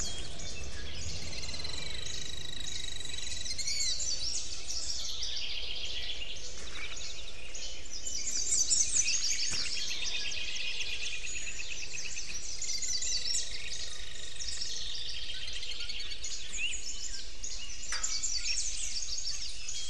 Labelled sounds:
Killdeer (Charadrius vociferus)
- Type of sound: call
- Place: Garry No. 245 (near Jedburgh), Division No. 9, Saskatchewan, Canada
- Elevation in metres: 600
- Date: 2018-05-24 05:54